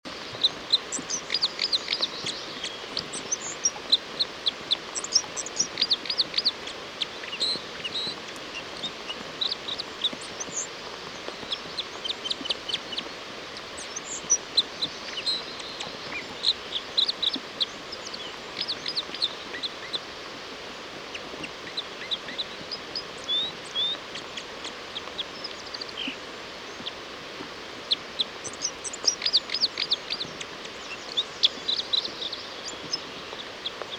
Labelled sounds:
Red Crossbill (Loxia curvirostra)
- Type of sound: song
- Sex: male
- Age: adult
- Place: Eas Chia-aig, Loch Airceig, Na Ghaidhealtachd., United Kingdom
- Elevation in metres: 60
- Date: 2022-05-04 09:00
- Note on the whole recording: Song of adult male Red Crossbill near nest